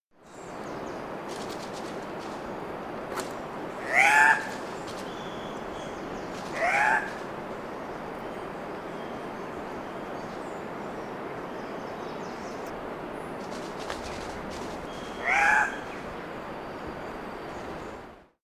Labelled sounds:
Andean Cock-of-the-rock (Rupicola peruvianus)
- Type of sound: call
- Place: Pozuzo area, Pasco, Peru
- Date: 2008-08-04 06:15
- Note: ID certainty 100%. (Archiv. tape 537 side A track 11 seq. A)